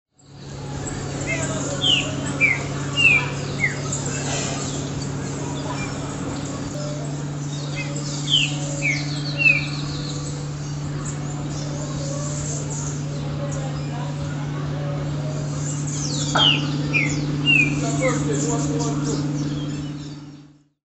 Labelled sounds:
Lesser Antillean Saltator (Saltator albicollis)
- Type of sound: song
- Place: Gros Islet, St Lucia
- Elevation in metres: 5
- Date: 2018-05-21 15:00